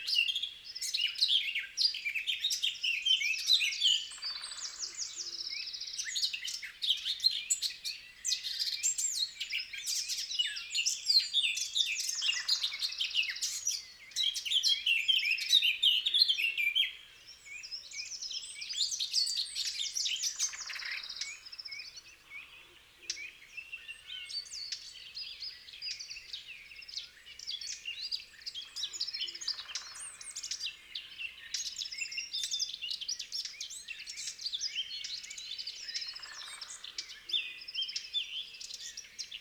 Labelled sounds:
Eurasian Blackcap (Sylvia atricapilla)
- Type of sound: song